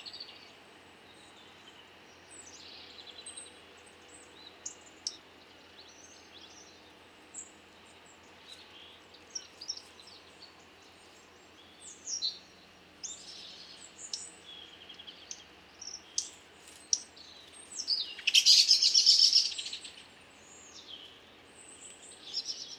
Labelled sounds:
Red-breasted Flycatcher (Ficedula parva)
- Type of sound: call